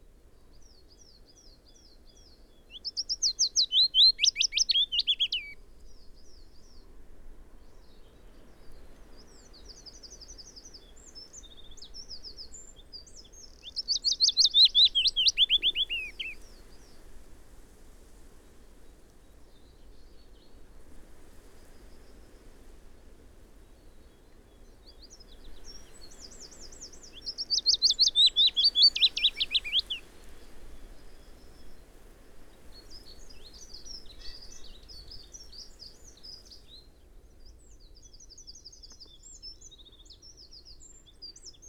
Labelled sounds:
Willow Warbler (Phylloscopus trochilus)
- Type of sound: song